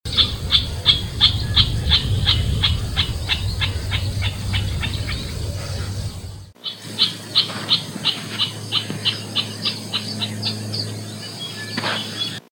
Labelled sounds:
Virginia Rail (Rallus limicola)
- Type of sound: call
- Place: Camano Island, Island County, Washington, United States
- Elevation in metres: 0
- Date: 2018-05-05 17:00
- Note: this species has been well documented here however with the thick marsh reed they are nearly impossible to view. Suspicion suggest I play the grunt calls to see if a response would occur. My hunch was correct